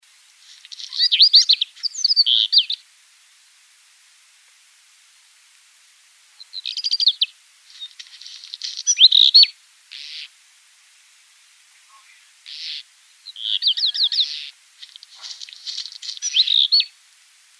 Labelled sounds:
Black Redstart (Phoenicurus ochruros)
- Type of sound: song
- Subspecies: gibraltariensis
- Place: Oukaimeden, Morocco
- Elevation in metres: 2600
- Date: 2011-04-12